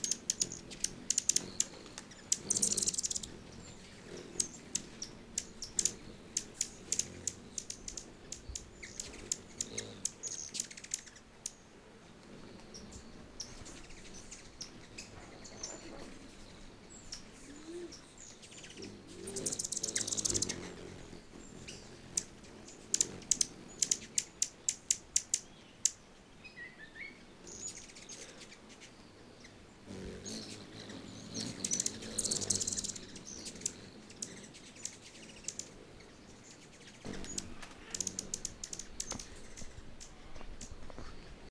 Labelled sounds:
Anna's Hummingbird (Calypte anna)